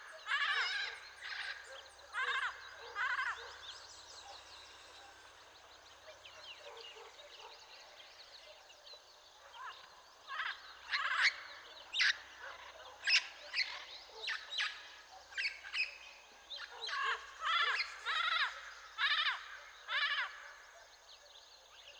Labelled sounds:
Yellow-headed Amazon (Amazona oratrix)